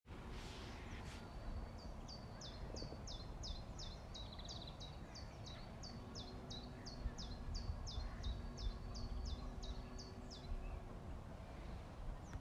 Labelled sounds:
Common Chiffchaff (Phylloscopus collybita)
- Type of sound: song
- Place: Fornebu, Bærum, Akershus, Norway
- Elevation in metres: 0
- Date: 2024-04-11 17:00